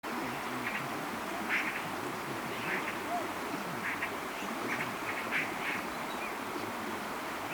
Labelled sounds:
Little Bittern (Ixobrychus minutus)
- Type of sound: call
- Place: Temirlan, Ordabasy District, South Kazakhstan, Kazakhstan
- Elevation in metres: 280
- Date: 2014-05-14 19:00